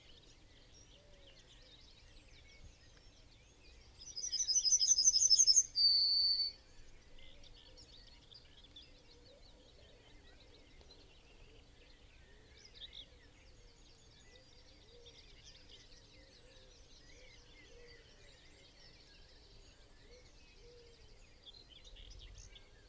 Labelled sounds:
Yellowhammer (Emberiza citrinella)